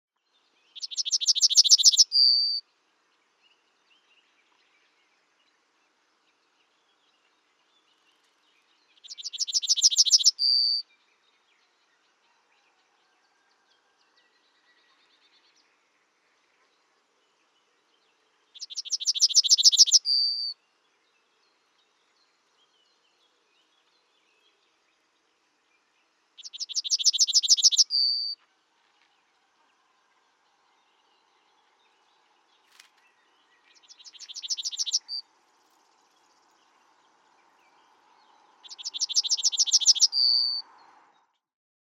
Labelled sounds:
Yellowhammer (Emberiza citrinella)
- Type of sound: song, wings
- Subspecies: citrinella
- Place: Białowieża Forest, Poland
- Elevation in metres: 150
- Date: 2020-05-17 10:00